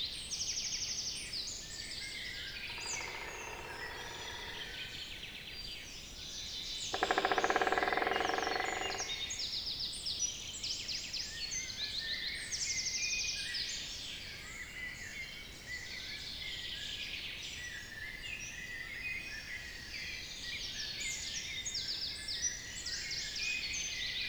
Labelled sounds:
White-backed Woodpecker (Dendrocopos leucotos)
- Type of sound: drumming